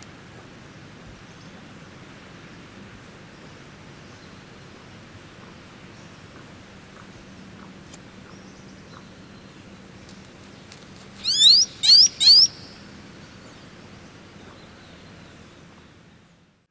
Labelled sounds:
Great-tailed Grackle (Quiscalus mexicanus)